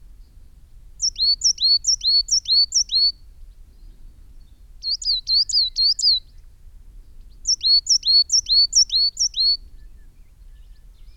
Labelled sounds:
Coal Tit (Periparus ater)
- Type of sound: song